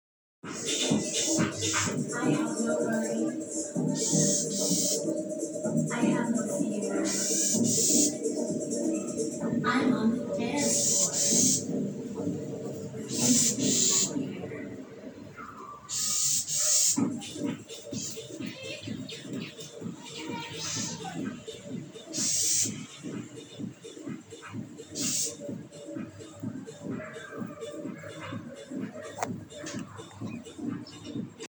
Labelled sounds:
House Wren (Troglodytes aedon)
- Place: Los Esteros (near Manta), Manta, Manabí, Ecuador
- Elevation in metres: 20
- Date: 2022-07-16 12:20